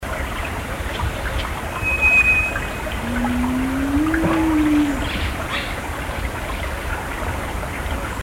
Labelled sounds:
Red-knobbed Imperial Pigeon (Ducula rubricera)
- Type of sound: song
- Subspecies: rufigula
- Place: Tawaitara 3 km E Kirakira, Makira, Solomon Islands
- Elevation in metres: 20
- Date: 2006-11-25 08:40
- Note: Not seen. Also Drongo? Tape ref. A 96